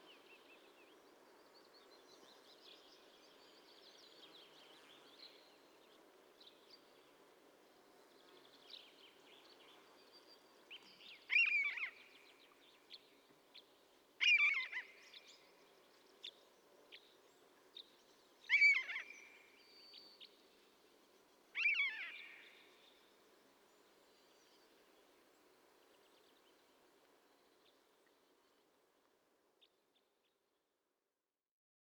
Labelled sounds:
Common Buzzard (Buteo buteo)